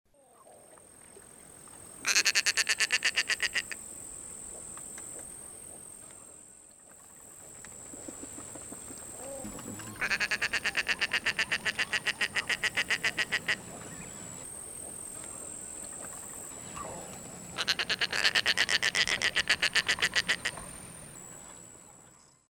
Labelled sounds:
Snail Kite (Rostrhamus sociabilis)
- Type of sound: call
- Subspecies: sociabilis
- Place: Manabí: La Segua marsh (Chone lakes), Ecuador
- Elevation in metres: 20
- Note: Moore et al. 2013: Bird Sounds of Ecuador DVD Perched bird. Interval between 1st and 2nd call sequence shortened